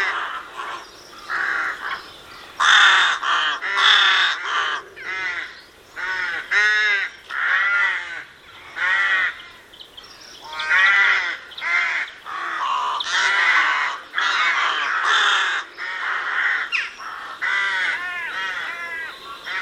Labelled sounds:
Rook (Corvus frugilegus)
- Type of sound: call